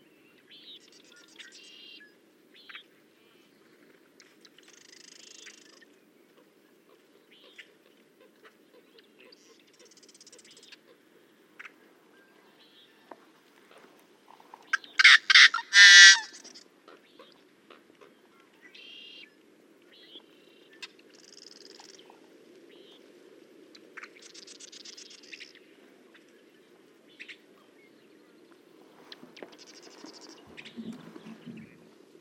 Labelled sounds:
Yellow-headed Blackbird (Xanthocephalus xanthocephalus)